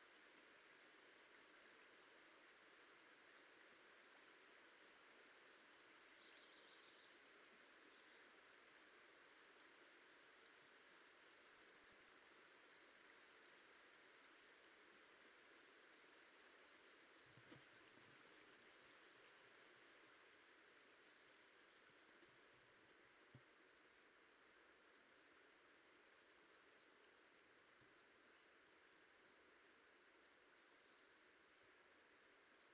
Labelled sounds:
Blackpoll Warbler (Setophaga striata)
- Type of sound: song